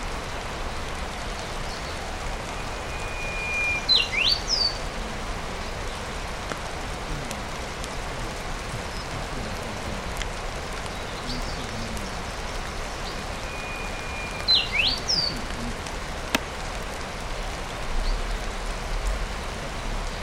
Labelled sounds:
Brown-flanked Bush Warbler (Horornis fortipes)
- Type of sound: song